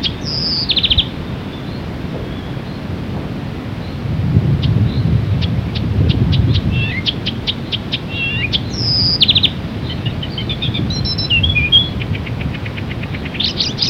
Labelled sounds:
Blyth's Reed Warbler (Acrocephalus dumetorum)
- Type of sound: song